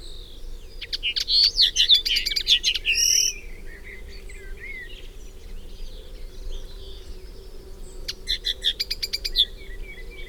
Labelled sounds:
Common Linnet (Linaria cannabina)